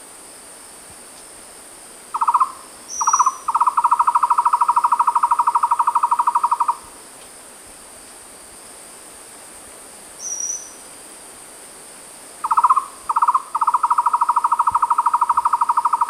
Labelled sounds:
Flame-fronted Barbet (Psilopogon armillaris)
- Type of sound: song
- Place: Java, Cibodas NP, between the waterfall and Botanic Gardens, Indonesia
- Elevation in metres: 1500
- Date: 2001-09-01 09:00
- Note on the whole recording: One high up in big tree in treefall area with secondary growth and bananas, below Telaga Biru at 1500m